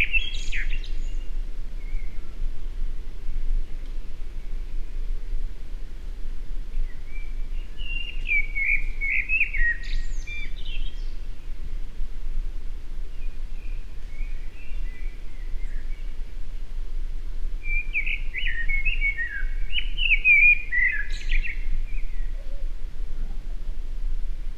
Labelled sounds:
Common Blackbird (Turdus merula)
- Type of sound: song